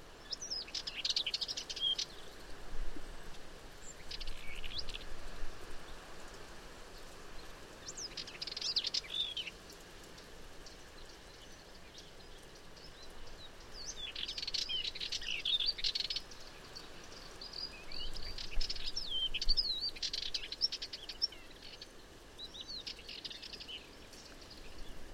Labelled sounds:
Sardinian Warbler (Curruca melanocephala)
- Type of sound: song